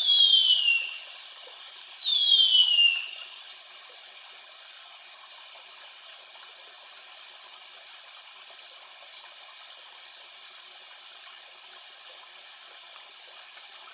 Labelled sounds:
Harpy Eagle (Harpia harpyja)
- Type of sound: song